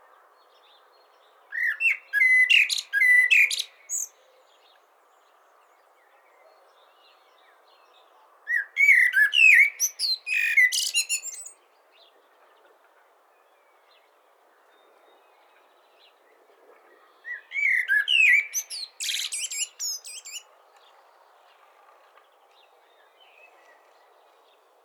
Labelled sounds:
Common Blackbird (Turdus merula)
- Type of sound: song